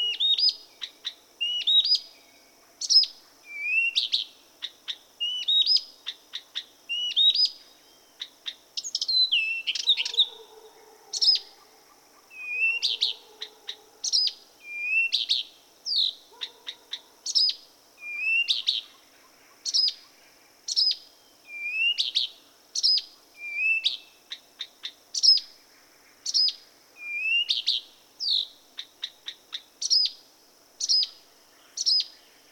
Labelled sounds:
Blyth's Reed Warbler (Acrocephalus dumetorum)